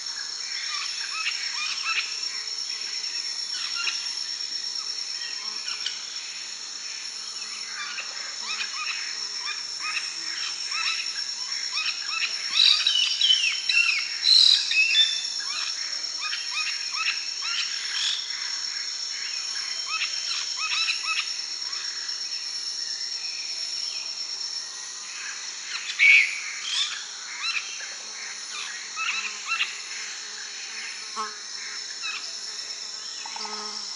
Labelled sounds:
White-bellied Parrot (Pionites leucogaster)
- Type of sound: call